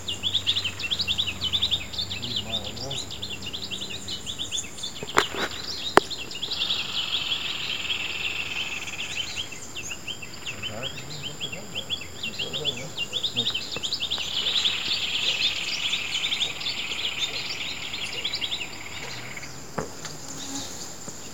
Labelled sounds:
Chiriqui Yellowthroat (Geothlypis chiriquensis)
- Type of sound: song
- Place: Puntarenas Province, Costa Rica
- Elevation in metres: 1200
- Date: 2017-07-10 09:30